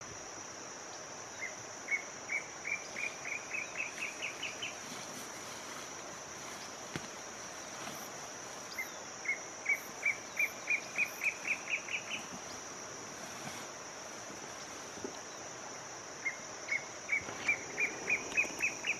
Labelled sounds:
Black Antbird (Cercomacroides serva)
- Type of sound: song
- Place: Nuevo mundo - Orito, Putumayo, Colombia
- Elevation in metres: 1000
- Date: 2016-03-03 09:23